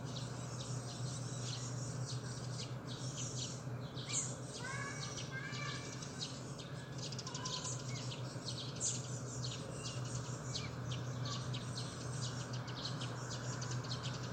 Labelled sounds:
Spotted Flycatcher (Muscicapa striata)
- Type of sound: call